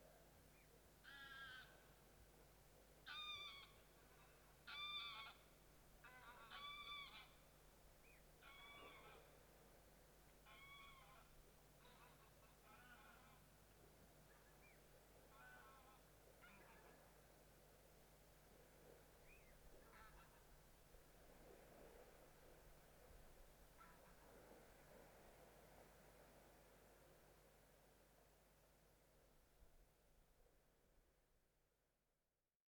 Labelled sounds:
Greylag Goose (Anser anser)
- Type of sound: nocturnal flight call